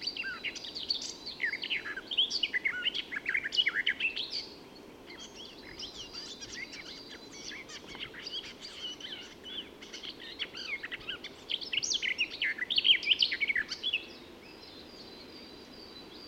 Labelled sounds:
Garden Warbler (Sylvia borin)
- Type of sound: song